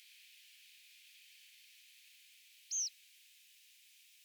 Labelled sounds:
Tree Pipit (Anthus trivialis)
- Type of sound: nocturnal flight call
- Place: Osona (near Prats de Lluçanès), Barcelona, Catalunya, Spain
- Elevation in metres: 700
- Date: 2021-04-11 05:03